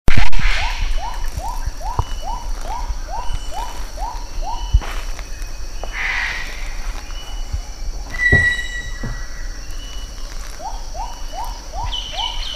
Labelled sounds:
Amboyna Cuckoo-Dove (Macropygia amboinensis)
- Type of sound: song
- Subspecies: amboinensis
- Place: Seram, Indonesia
- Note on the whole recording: Recorded in Seram by James Eaton